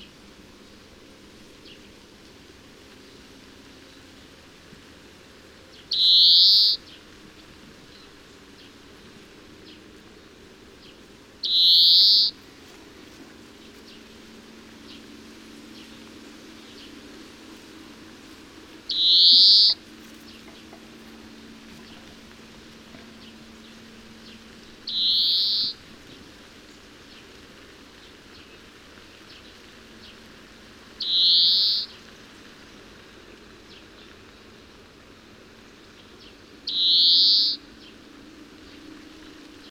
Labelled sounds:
European Greenfinch (Chloris chloris)
- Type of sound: call